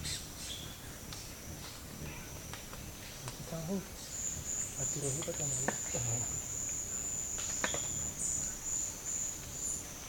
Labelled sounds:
Short-billed Honeycreeper (Cyanerpes nitidus)